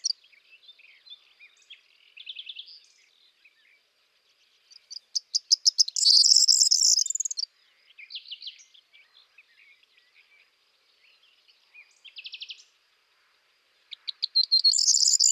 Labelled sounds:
Corn Bunting (Emberiza calandra)
- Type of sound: song